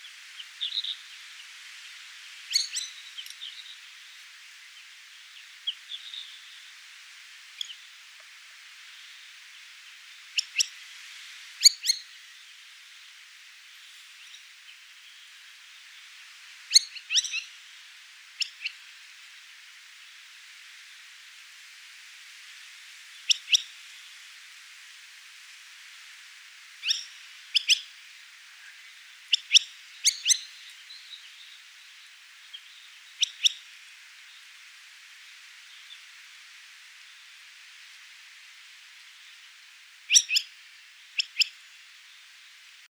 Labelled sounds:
Madagascar Pratincole (Glareola ocularis)
- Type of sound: call